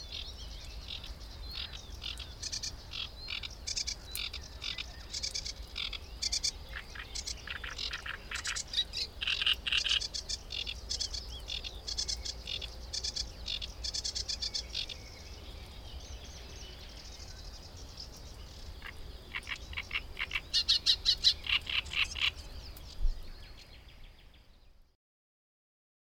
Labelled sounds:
Sedge Warbler (Acrocephalus schoenobaenus)
- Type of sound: song